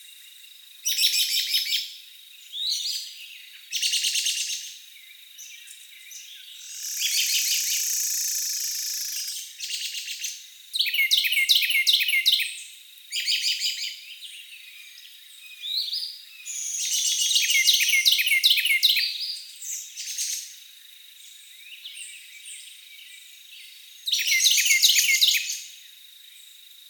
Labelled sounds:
American Robin (Turdus migratorius)
- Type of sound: call
- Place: Hendrix Habitat - Fairview, Williamson County, Tennessee, United States
- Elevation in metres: 260
- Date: 2020-06-11 05:30